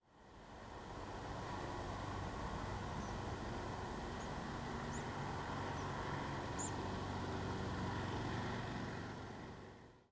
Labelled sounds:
Tree Pipit (Anthus trivialis)
- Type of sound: call, flight call
- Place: Robertsfors Ö, Robertsfors Municipality, Västerbottens län, Sweden
- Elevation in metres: 0
- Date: 2023-09-05 08:00